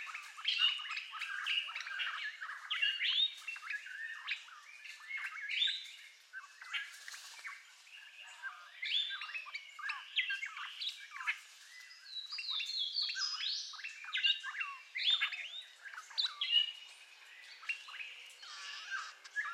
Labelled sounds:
Blue Mockingbird (Melanotis caerulescens)
- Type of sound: song